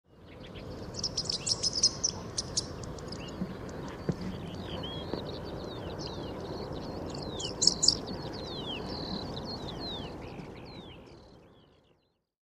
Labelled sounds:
Corn Bunting (Emberiza calandra)
- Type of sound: call
- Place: Kirschgartshausen, Mannheim, Germany
- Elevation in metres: 97
- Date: 2010-04-05 07:30